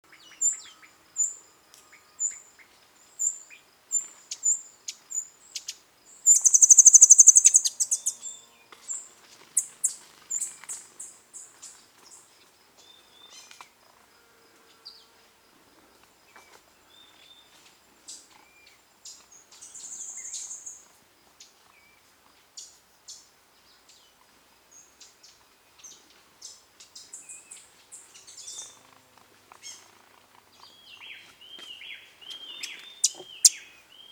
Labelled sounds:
Guira Tanager (Hemithraupis guira)
- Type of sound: call, song
- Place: Road to Remanso, Lençóis, Chapada Diamantina, BA, Brazil
- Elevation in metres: 480
- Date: 2001-11-22 06:49